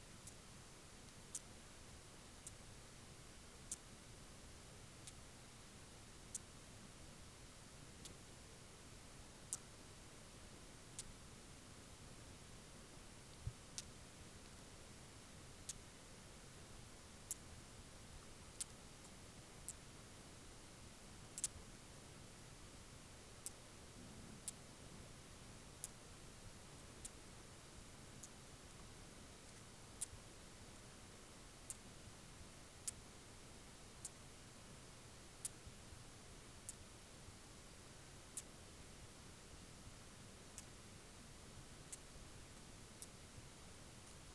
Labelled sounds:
Speckled Bush-cricket (Leptophyes punctatissima)
- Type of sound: calling song